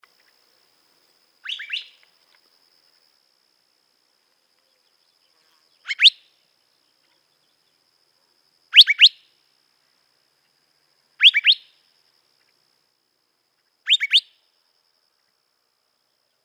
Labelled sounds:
Curve-billed Thrasher (Toxostoma curvirostre)
- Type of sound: call
- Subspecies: celsum
- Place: Rodeo, Hidalgo County, New Mexico, United States
- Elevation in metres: 1200
- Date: 2014-09-05 06:53
- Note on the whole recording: standard 3-note calls;calling from about 4m (half way) up in a large hackberry, the last five or so calls in flight as it flew out (wingbeats audible from 1:34?)